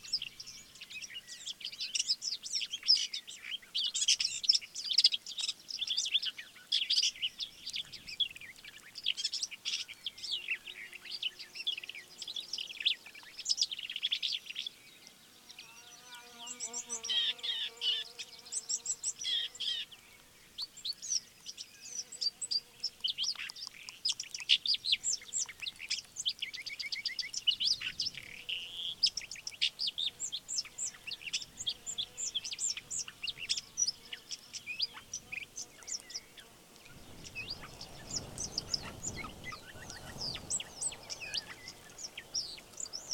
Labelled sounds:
Red-backed Shrike (Lanius collurio)